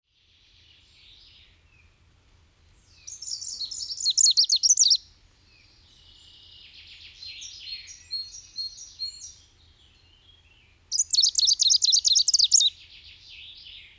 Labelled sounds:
Greenish Warbler (Phylloscopus trochiloides)
- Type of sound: song
- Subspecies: viridanus
- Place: Ellekrattet, Grenen, Skagen, Frederikshavn Municipality, North Denmark Region, Denmark
- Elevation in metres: 0
- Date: 2020-06-06 08:30